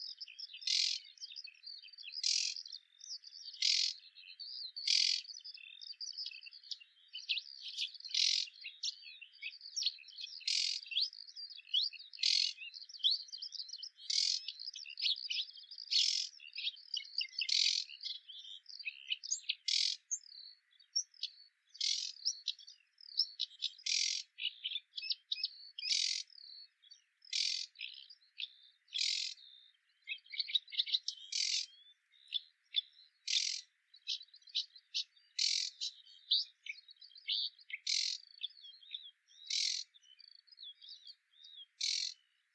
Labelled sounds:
Marsh Warbler (Acrocephalus palustris)
- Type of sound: alarm call, subsong
- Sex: female, male
- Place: Dahme-Spreewald (near Heidesee), Brandenburg, Germany
- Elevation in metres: 40
- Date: 2022-07-05 05:31
- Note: aufgeregtes Paar am Brutplatz excited couple at the breeding site